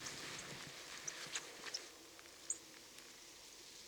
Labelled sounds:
Little Bunting (Emberiza pusilla)
- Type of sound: call, call similar to Rustic Bunting
- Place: Argalant, Töv, Mongolia
- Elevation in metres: 1200
- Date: 2022-09-10 08:00